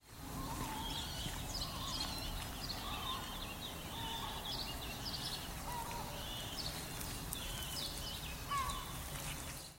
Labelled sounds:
Water Rail (Rallus aquaticus)
- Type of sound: call
- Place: Estuário do Âncora, Caminha, Viana do Castelo, Portugal
- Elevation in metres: 0
- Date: 2022-08-09 7:21